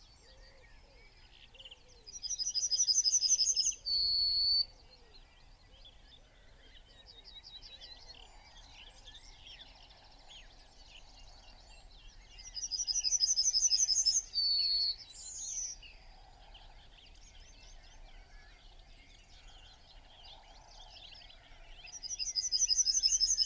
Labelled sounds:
Yellowhammer (Emberiza citrinella)